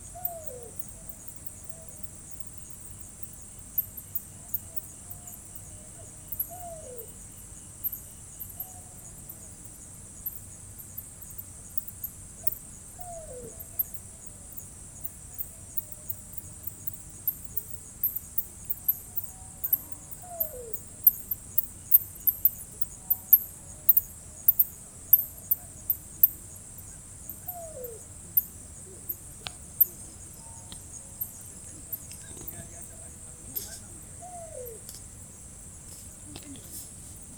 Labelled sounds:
Northern White-faced Owl (Ptilopsis leucotis)